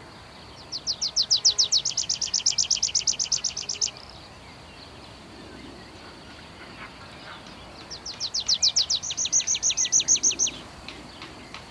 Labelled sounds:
Tree Pipit (Anthus trivialis)
- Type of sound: song